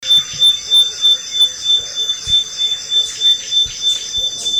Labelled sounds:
Red-cheeked Wattle-eye (Platysteira blissetti)
- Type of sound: song
- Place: Odumase Abrafo, Twifo, Central, Ghana
- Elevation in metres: 180
- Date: 2015-12-02 09:00